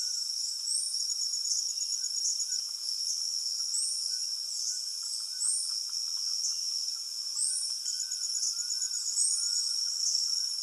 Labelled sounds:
Paradise Tanager (Tangara chilensis)
- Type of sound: dawn song